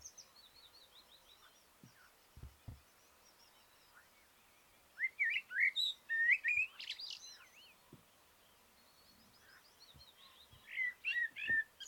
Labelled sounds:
Common Blackbird (Turdus merula)
- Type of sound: song